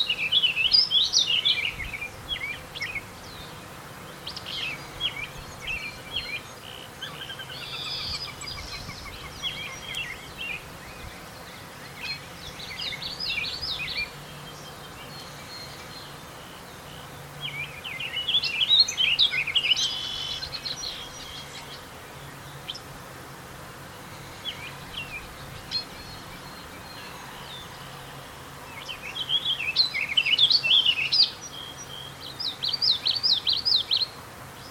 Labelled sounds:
Warbling Vireo (Vireo gilvus)